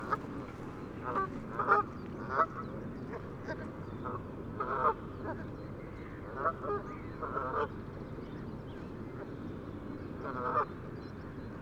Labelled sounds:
Canada Goose (Branta canadensis)
- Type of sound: call, flight call
- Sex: female, male
- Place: Fareham District (near Warsash), Hampshire, England, United Kingdom
- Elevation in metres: 0
- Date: 2004-03-30 08:39
- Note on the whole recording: Canada goose pair ... high pass filter used ... parabolic ... med gulls pass thru